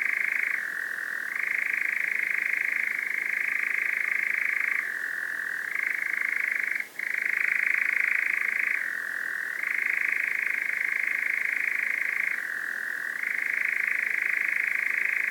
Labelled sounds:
European Nightjar (Caprimulgus europaeus)
- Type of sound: song